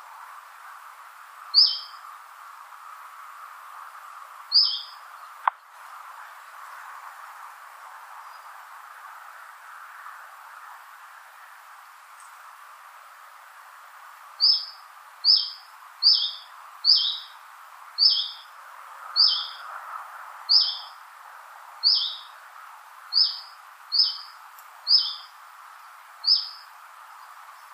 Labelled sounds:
Common Chiffchaff (Phylloscopus collybita)
- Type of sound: call